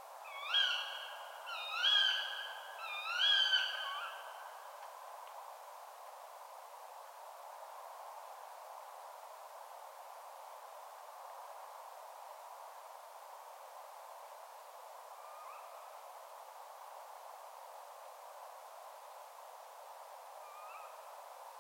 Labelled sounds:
Tawny Owl (Strix aluco)
- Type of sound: call